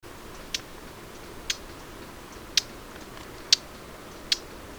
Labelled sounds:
Lesser Whitethroat (Curruca curruca)
- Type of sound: call
- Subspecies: curruca
- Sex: male
- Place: Krynica Morska, Nowy Dwór Gdański County, Pomeranian Voivodeship, Poland
- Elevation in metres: 20
- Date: 2013-09-04 15:13